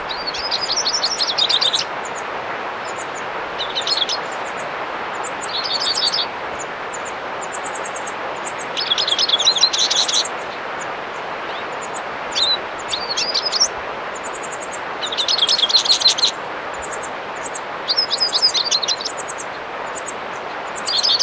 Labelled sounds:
Yellow-bellied Siskin (Spinus xanthogastrus)
- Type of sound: song